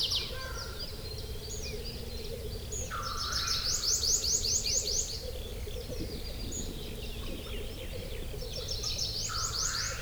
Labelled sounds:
Tree Pipit (Anthus trivialis)
- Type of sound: song